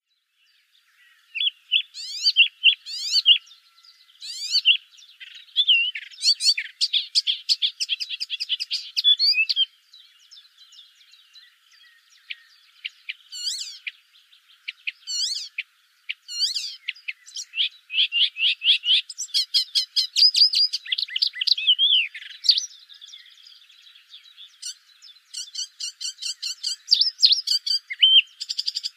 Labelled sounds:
Icterine Warbler (Hippolais icterina)
- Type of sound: song
- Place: Angelteich Ruesdorfer Moor, Heide, Schleswig-Holstein, Germany
- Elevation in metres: 1
- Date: 2011-06-11
- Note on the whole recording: in degenerated bog with ponds, shrubs and trees